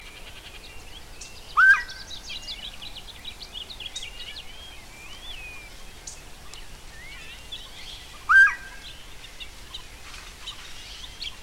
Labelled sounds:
Elegant Quail (Callipepla douglasii)
- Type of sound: song
- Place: Cerro de San Juan, Nayarit, Mexico
- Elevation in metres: 1000
- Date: 2002-04-06 08:00
- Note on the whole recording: ID certainty 100%. (Archiv. tape 147 side A track 19 seq. B)